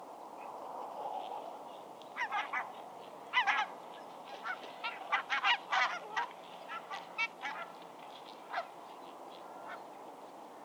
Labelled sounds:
Barnacle Goose (Branta leucopsis)
- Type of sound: flight call
- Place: Umeå stad, Västerbottens län, Sweden
- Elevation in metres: 10
- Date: 2018-08-14 18:00